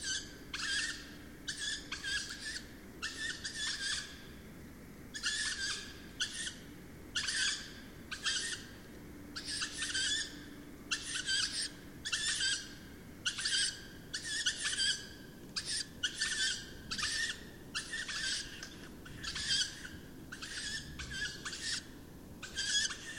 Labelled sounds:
Tawny Owl (Strix aluco)
- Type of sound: begging call